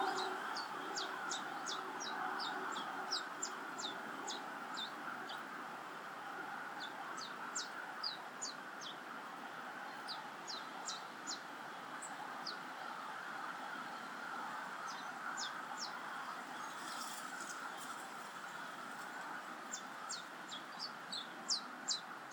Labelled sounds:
Common Chiffchaff (Phylloscopus collybita)
- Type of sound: call, song, subsong
- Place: Bobingen / Schwettinger -in Bayern, Germany
- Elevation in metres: 516
- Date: 2019-09-30